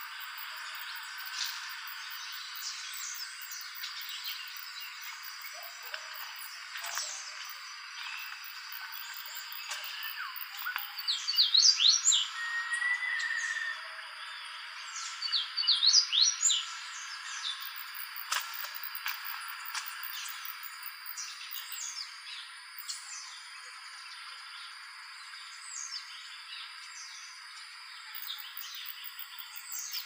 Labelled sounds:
Little Tinamou (Crypturellus soui)
- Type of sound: song